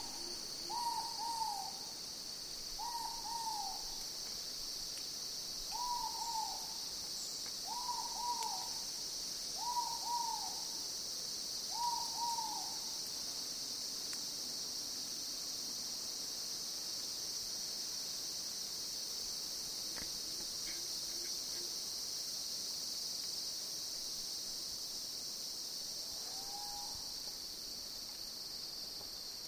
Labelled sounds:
Ivory-breasted Pitta (Pitta maxima)
- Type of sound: call
- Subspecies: morotaiensis
- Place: Jalan Logging Besar, East Morotai, Morotai Island, North Maluku, Indonesia
- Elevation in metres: 800
- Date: 2014-07-02 13:05